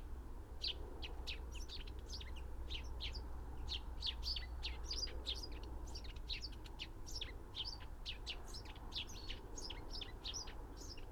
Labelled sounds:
Eurasian Tree Sparrow (Passer montanus)